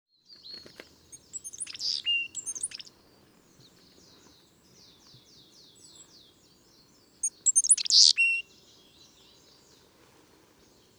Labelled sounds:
Willow Tit (Poecile montanus)